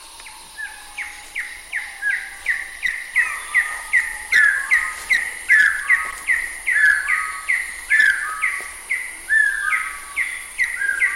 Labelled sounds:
Malayan Partridge (Arborophila campbelli)
- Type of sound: call, song
- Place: Fraser's Hill, Pahang, Malaysia
- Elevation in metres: 1200
- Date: 2014-07-27 08:00